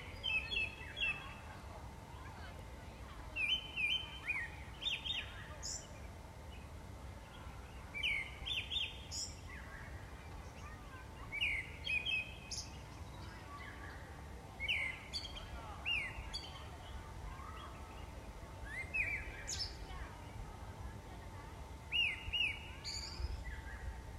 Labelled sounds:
Black-breasted Thrush (Turdus dissimilis)